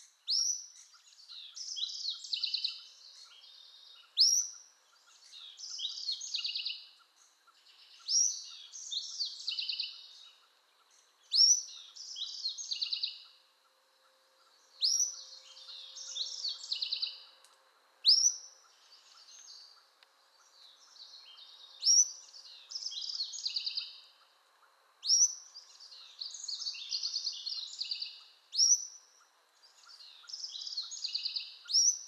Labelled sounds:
Cordilleran Flycatcher (Empidonax occidentalis)
- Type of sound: call